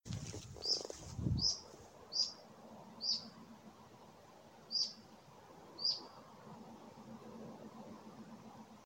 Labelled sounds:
Collared Flycatcher (Ficedula albicollis)
- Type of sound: call
- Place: Kupina, Općina Oprisavci, Brodsko-posavska županija, Croatia
- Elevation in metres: 80
- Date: 2021-08-29 11:00
- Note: female or juvenile on migration; same bird as XC670986